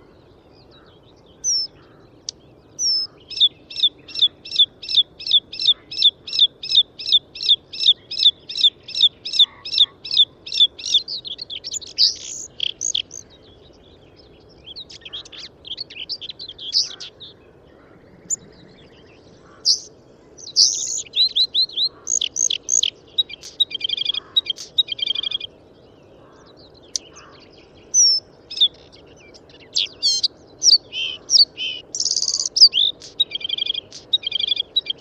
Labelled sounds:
Bluethroat (Luscinia svecica)
- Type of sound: song